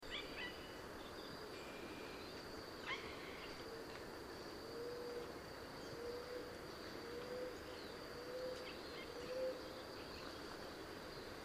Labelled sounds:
New Caledonian Parakeet (Cyanoramphus saisseti)
- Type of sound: call
- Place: Les Grandes Fongeres, Farino, New Caledonia, France
- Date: 2009-07-03